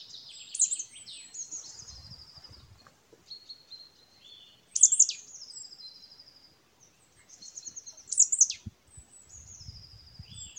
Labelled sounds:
Marsh Tit (Poecile palustris)
- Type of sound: call
- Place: Garčin, Općina Garčin, Brodsko-posavska županija, Croatia
- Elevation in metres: 200
- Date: 2022-03-21 09:30